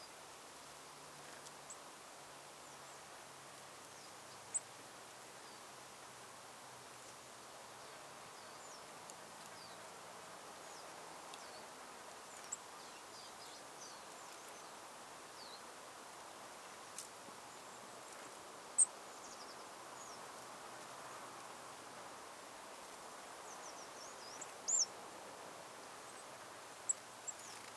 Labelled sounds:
Coal Tit (Periparus ater)
- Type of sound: call